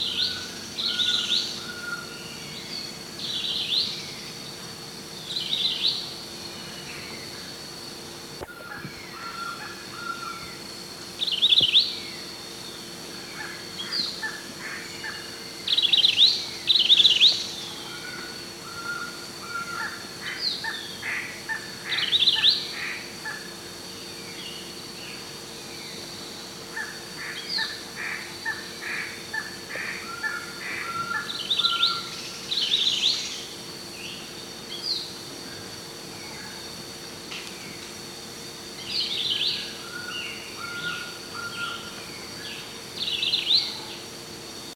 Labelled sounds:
Rufous-naped Greenlet (Pachysylvia semibrunnea)
- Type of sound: song